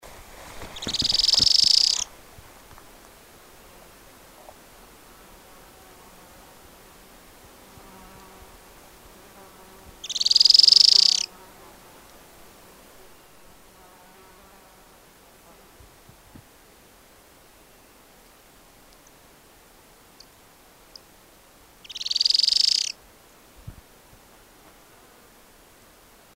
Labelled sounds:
Streak-backed Canastero (Asthenes wyatti)
- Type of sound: song
- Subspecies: phelpsi
- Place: Cesar. Manaure, Serranía de Perijá, Páramo de Sabana Rubia, Colombia
- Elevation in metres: 3000
- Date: 2015-03-31 08:30